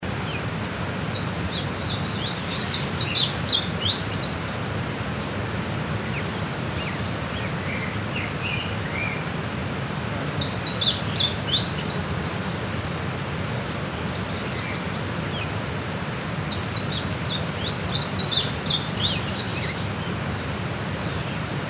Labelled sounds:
Ecuadorian Seedeater (Amaurospiza aequatorialis)
- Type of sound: song
- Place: Azuay: upper Yunguilla Valley, Ecuador
- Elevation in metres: 1650
- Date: 2000-04-17 07:30